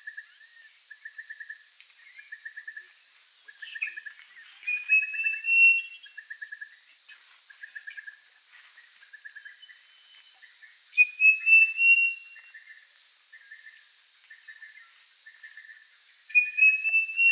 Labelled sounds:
Scaly-breasted Illadopsis (Illadopsis albipectus)
- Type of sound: song